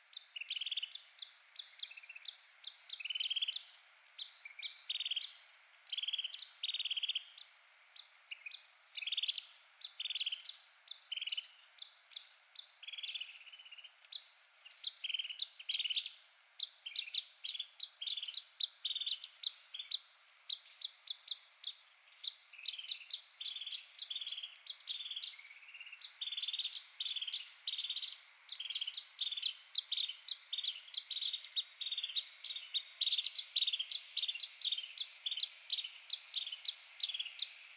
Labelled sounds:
Pygmy Nuthatch (Sitta pygmaea)
- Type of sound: call